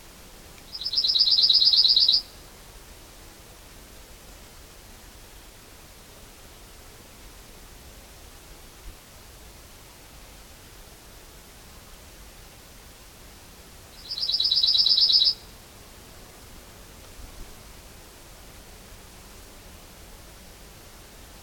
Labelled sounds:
Cirl Bunting (Emberiza cirlus)
- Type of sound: song